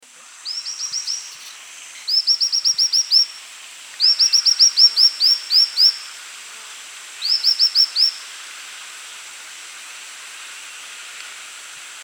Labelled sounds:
Dusky-backed Jacamar (Brachygalba salmoni)
- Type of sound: song?
- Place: Arusa area, Panama
- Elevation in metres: 30
- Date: 2016-12-17